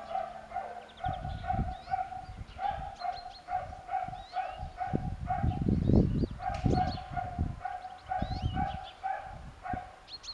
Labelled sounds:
European Greenfinch (Chloris chloris)
- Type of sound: call